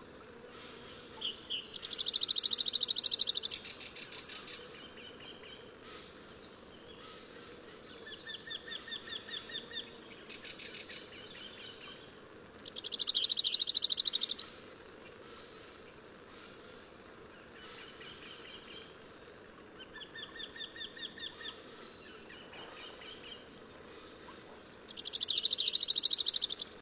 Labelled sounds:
Cirl Bunting (Emberiza cirlus)
- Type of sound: song